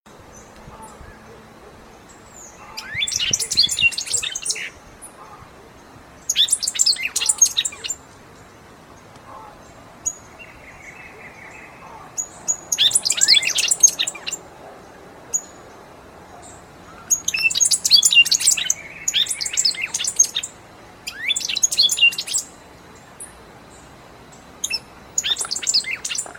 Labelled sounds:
Green-chinned Euphonia (Euphonia chalybea)
- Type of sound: song
- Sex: male
- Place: Laurentino, Santa Catarina, Brazil
- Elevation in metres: 600
- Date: 2019-07-12 11:00
- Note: Bird feeding on earl fruit (Annona squamosa)